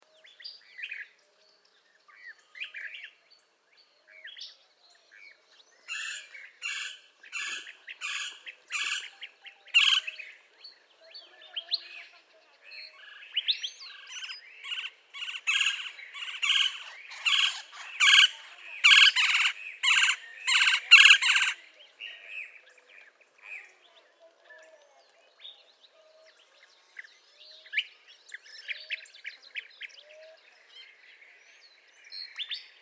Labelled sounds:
Curve-billed Thrasher (Toxostoma curvirostre)
- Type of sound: call
- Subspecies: maculatum
- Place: Arroyo Uvalama, Álamos, Sonora, Mexico
- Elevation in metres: 400
- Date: 2019-07-27 07:26